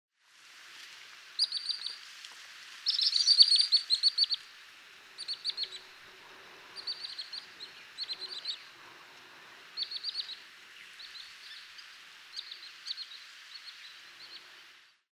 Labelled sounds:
Wood Sandpiper (Tringa glareola)
- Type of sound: call
- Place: Bilen Lodge area, Ethiopia
- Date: 2015-12-06 15:00